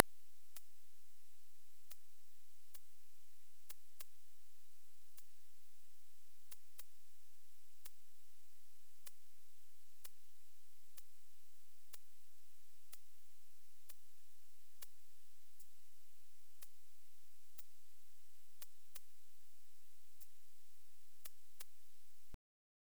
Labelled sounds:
Raymond's Bush-cricket (Yersinella raymondii)
- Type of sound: calling song
- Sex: male
- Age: adult
- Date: 2018-09-11 20:40
- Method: studio recording
- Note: original filename: Yersinellaraymondii2023_093 M00100.WAV, in Gazekäfig, dark